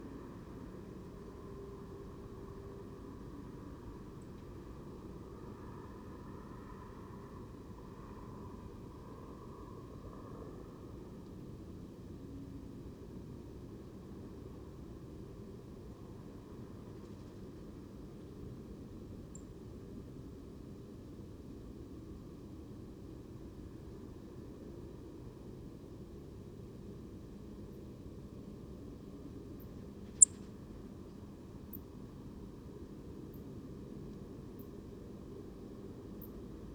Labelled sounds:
Song Thrush (Turdus philomelos)
- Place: Leno, Provincia di Brescia, Lombardia, Italy
- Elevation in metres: 70
- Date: 2023-10-02 00:30